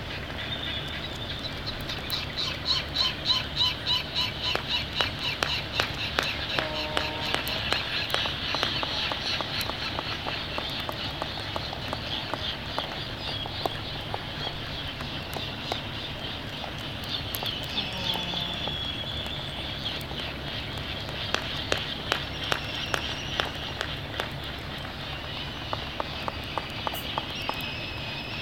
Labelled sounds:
Laysan Albatross (Phoebastria immutabilis)